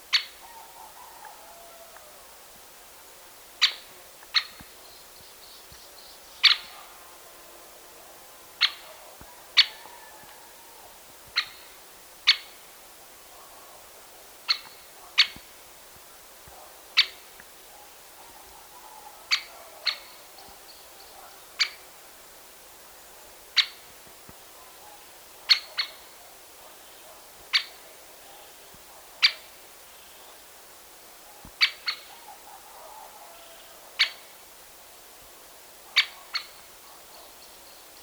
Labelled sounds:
Great Spotted Woodpecker (Dendrocopos major)
- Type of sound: call